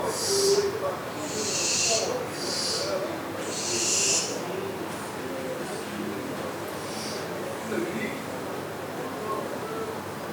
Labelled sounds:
Western Barn Owl (Tyto alba)